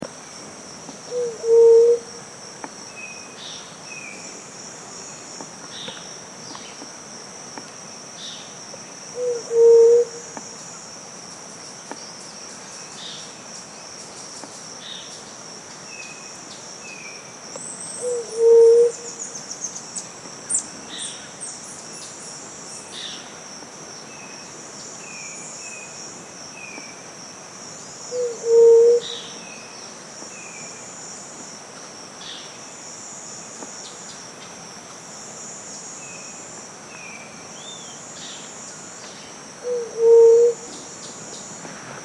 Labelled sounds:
White-tipped Dove (Leptotila verreauxi)
- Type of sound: song
- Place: Puntarenas, Costa Rica
- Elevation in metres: 260
- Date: 2012-08-18 11:30